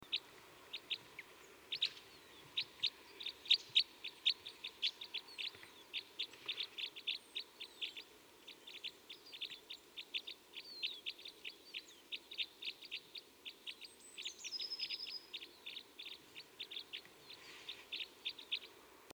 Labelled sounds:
Red Crossbill (Loxia curvirostra)
- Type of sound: alarm call
- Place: Hjälstaviken, Sweden
- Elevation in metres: 0
- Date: 2021-11-05 13:00
- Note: Bird aerial, warning for sparrow hawk. N4-type call